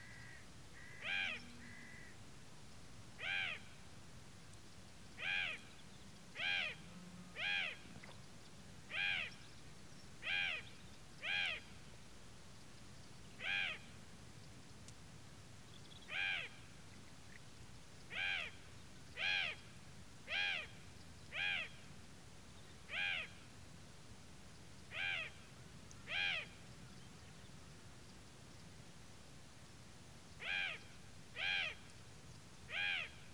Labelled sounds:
Northern Raven (Corvus corax)
- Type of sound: call